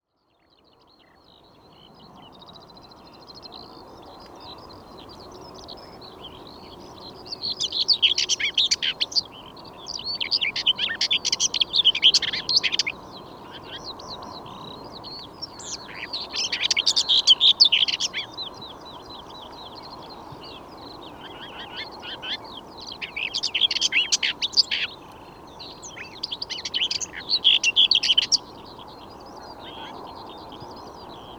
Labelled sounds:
Common Whitethroat (Curruca communis)
- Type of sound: song
- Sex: male
- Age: adult
- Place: Sandemar, Sweden
- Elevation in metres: 10
- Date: 2023-05-18 09:30